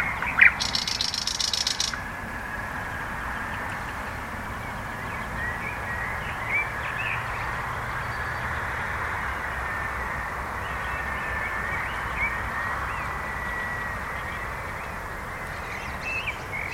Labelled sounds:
Thrush Nightingale (Luscinia luscinia)
- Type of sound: song